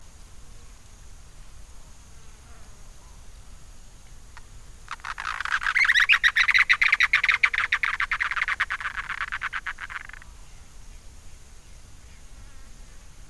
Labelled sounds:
Chotoy Spinetail (Schoeniophylax phryganophilus)
- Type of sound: song
- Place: Pantanal, Pixaim area, Mato Grosso, Brazil
- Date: 2005-08-01 10:00
- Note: ID certainty 100%. (Archiv. tape 379 side B track 7 seq. A)